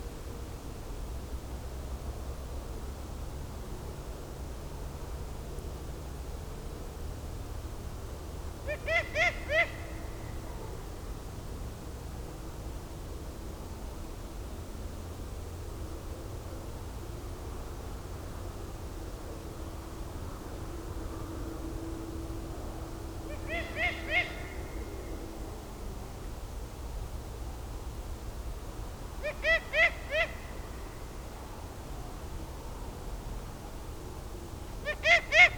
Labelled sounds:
Eurasian Eagle-Owl (Bubo bubo)
- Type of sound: alarm call